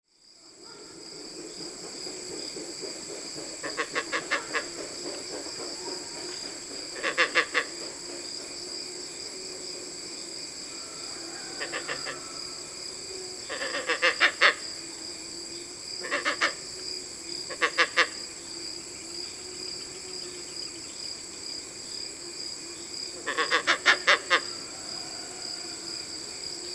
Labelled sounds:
Blyth's Hornbill (Rhyticeros plicatus)
- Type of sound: call
- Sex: female, male
- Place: Lolobata National Park, Binagara Halmahera, Indonesia
- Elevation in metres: 190
- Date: 2015-01-05 18:24
- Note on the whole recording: In front male and female answer in background